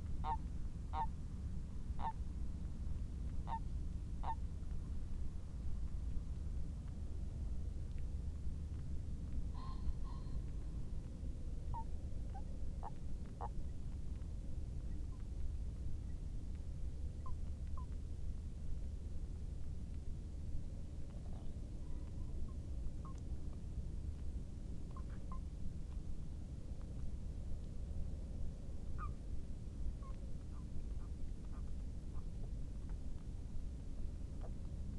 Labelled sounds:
Common Toad (Bufo bufo)
- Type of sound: advertisement call